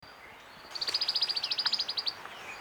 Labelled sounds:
African Firefinch (Lagonosticta rubricata)
- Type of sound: call
- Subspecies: haematocephala
- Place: Biretwo, Kerio Valley, Elgeyo-Marakwet County, Kenya
- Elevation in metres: 1550
- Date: 2020-02-25 08:50